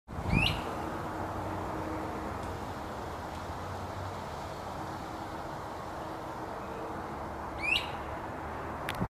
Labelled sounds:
Great Crested Flycatcher (Myiarchus crinitus)
- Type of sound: call
- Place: Winnipeg, Division No. 11, Manitoba, Canada
- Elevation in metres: 220
- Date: 2017-05-24 13:30